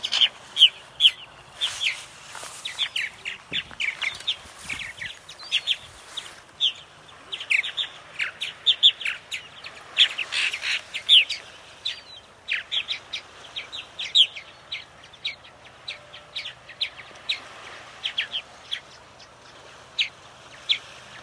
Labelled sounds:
Purple Martin (Progne subis)
- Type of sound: call
- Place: Pt Hudson, Port Townsend, Jefferson County, Washington, United States
- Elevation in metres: 0
- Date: 2020-08-19 19:00